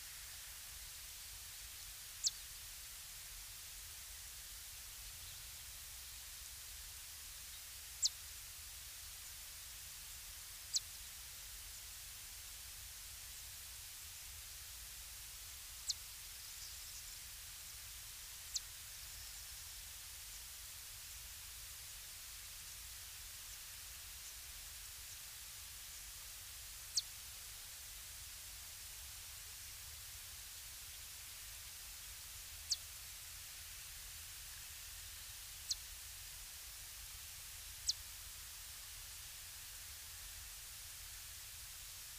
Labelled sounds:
Zitting Cisticola (Cisticola juncidis)